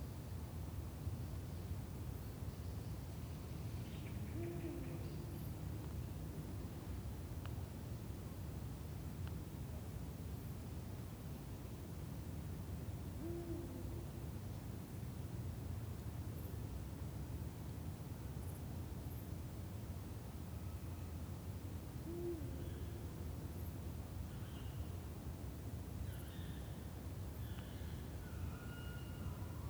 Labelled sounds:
Eurasian Eagle-Owl (Bubo bubo)
- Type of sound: song